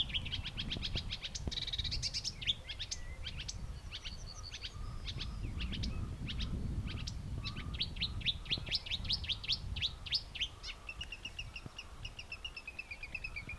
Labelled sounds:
Marsh Warbler (Acrocephalus palustris)
- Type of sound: song
- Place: Gmina Mońki (near Potoczyzna), Mońki County, Podlaskie Voivodeship, Poland
- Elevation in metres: 160
- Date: 2022-05-23 07:30